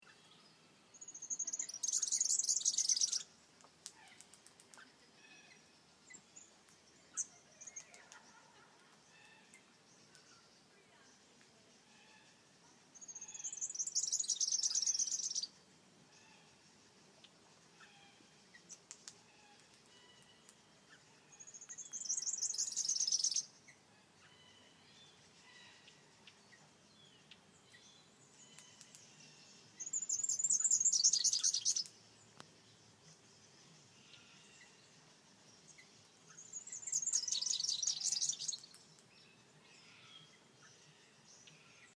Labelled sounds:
Splendid Fairywren (Malurus splendens)
- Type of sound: song
- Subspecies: splendens
- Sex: female
- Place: Fairbridge Village, nr Pinjarra, Australia
- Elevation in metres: 20
- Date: 2016-07-27 15:00
- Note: Bill-clicking (feeding sounds) and low chatter from Australian Ringnecks, plus some Brown Honeyeater calls in background